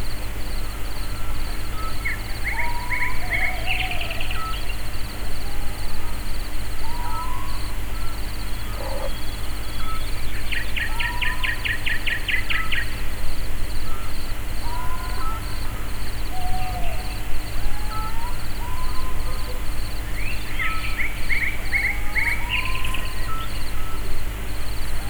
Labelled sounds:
Eurasian Scops Owl (Otus scops)